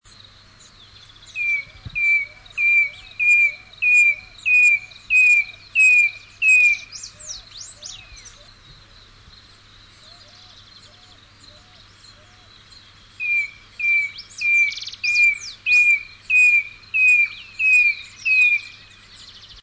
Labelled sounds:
Brushland Tinamou (Nothoprocta cinerascens)
- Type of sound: call
- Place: Arroyo Sanquilcó, west of Puán, Buenos Aires. Coordinates -38.45, -63.25, Argentina
- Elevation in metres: 240
- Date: 1999-12-12 07:00